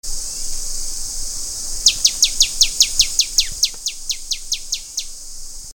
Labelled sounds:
Purple-naped Sunbird (Kurochkinegramma hypogrammicum)
- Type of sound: call
- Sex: male
- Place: Seima Biodiversity Conservation Area - ONP Trail, Cambodia
- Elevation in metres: 140
- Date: 2012-03-19 16:30
- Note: Male, close up calling from shrubs in the understory